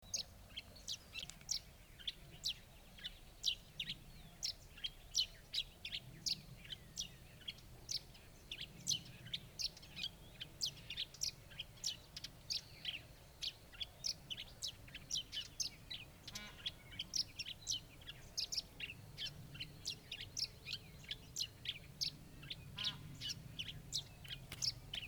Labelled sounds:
Yellow-throated Sparrow (Gymnoris xanthocollis)
- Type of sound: song
- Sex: male
- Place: Sariska National Park (near Alwar), Alwar, Rajasthan, India
- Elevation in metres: 600
- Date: 2018-10-11 07:30